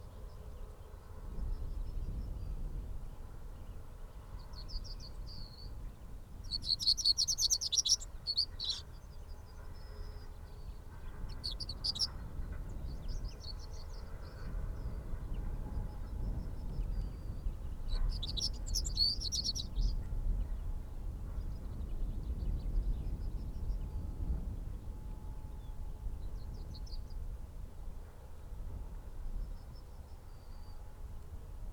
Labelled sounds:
Yellowhammer (Emberiza citrinella)
- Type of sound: song